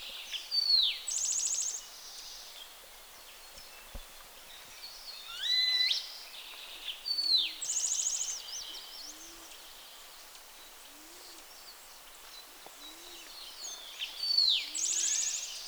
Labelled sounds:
Strong-billed Woodcreeper (Xiphocolaptes promeropirhynchus)